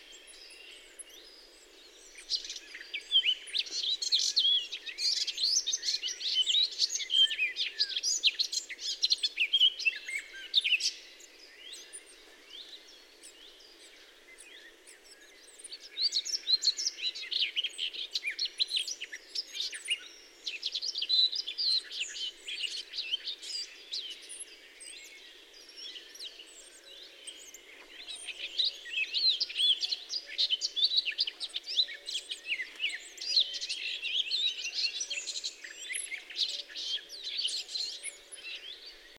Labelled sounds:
Garden Warbler (Sylvia borin)
- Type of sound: song